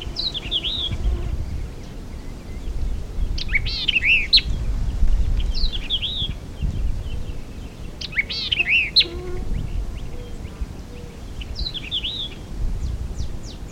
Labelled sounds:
White-eyed Vireo (Vireo griseus)
- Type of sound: song